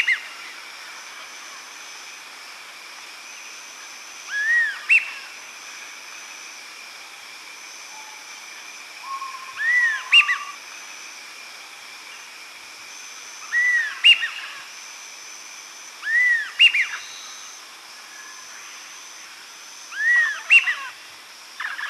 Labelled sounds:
White-rumped Sirystes (Sirystes albocinereus)